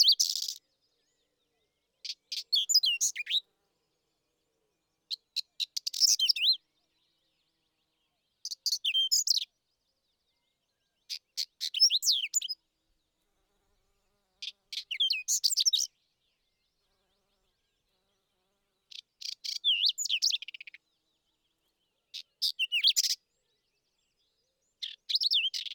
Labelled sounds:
Whinchat (Saxicola rubetra)